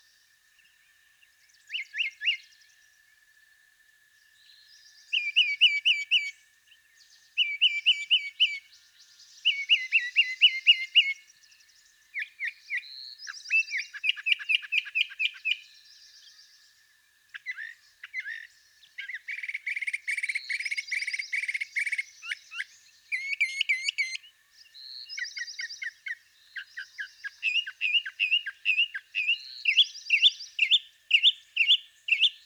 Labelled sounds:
Northern Mockingbird (Mimus polyglottos)
- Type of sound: song
- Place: San Pablo Etla, San Pablo Etla, Oaxaca, Mexico
- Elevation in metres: 1600
- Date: 2023-05-05 07:40
- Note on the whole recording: lot of mimicries